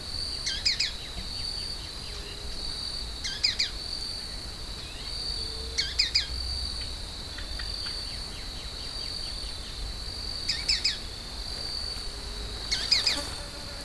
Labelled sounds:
Mouse-colored Tyrannulet (Phaeomyias murina)
- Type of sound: song
- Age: adult
- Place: Taquaral de Goiás, Taquaral de Goiás, Goiás, Brazil
- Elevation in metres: 750
- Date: 2023-06-22 10:14
- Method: in the hand